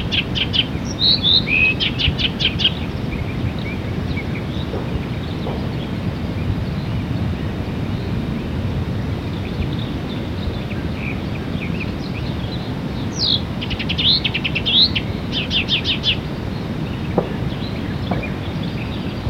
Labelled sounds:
Blyth's Reed Warbler (Acrocephalus dumetorum)
- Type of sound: song